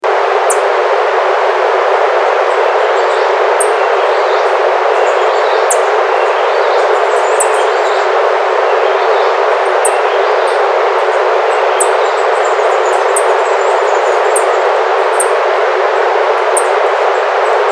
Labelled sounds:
Buff-tailed Coronet (Boissonneaua flavescens)
- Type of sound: call
- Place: Guango Lodge, Napo province, Ecuador
- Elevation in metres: 2700
- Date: 2014-07-10 09:30